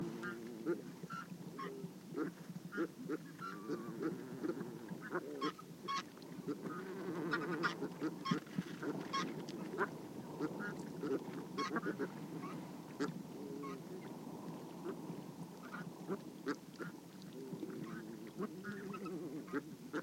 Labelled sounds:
Pink-footed Goose (Anser brachyrhynchus)
- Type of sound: call, song
- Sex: male
- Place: Longyearbyen, Svalbard, Norway
- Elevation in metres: 20
- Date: 2017-05-28 17:30
- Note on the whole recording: Zoom H5 Telinga Stereo in parabola. Flock of feeding birds